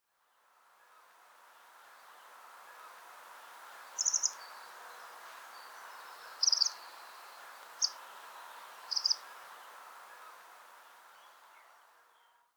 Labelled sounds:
European Serin (Serinus serinus)
- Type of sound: flight call
- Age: adult
- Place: Ida Gerhard, Netherlands
- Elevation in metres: 10
- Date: 2021-03-08 06:58